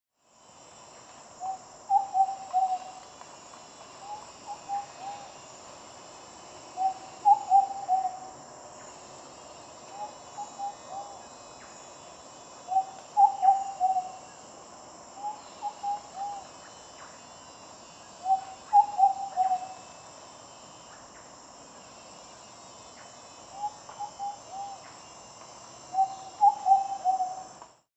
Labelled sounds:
Short-billed Pigeon (Patagioenas nigrirostris)
- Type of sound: song
- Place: Plantation trail, Panama
- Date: 2015-02-21 6:30